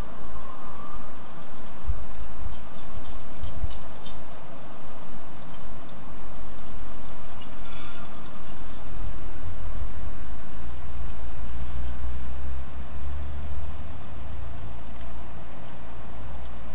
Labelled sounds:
Tawny Owl (Strix aluco)